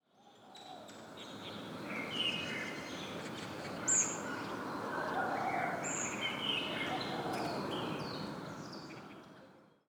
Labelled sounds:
Olive-backed Pipit (Anthus hodgsoni)
- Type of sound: call, flight call
- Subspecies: hodgsoni
- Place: Tianlin Community, Shanghai, China
- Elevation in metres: 10
- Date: 2022-11-12 07:37